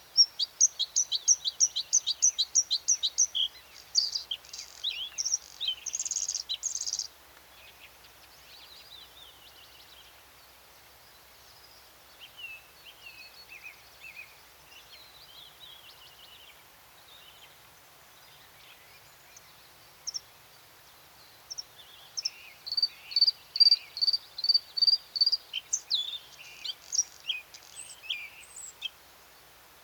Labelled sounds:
Bluethroat (Luscinia svecica)
- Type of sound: song